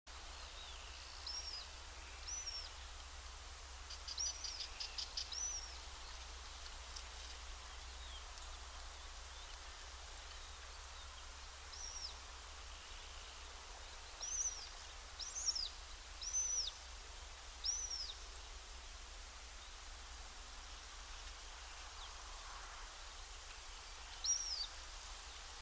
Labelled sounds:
Montagu's Harrier (Circus pygargus)
- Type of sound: call
- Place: bollullos par del condado, huelva, andalucía, Spain
- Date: 2016-06-25